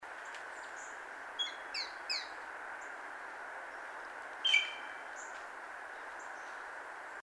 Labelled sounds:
Sharp-shinned Hawk (Accipiter striatus)
- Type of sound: call
- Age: juvenile
- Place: Elkins Park, PA, United States
- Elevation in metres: 60
- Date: 2015-10-19 07:30
- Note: juv being mobbed by blue jays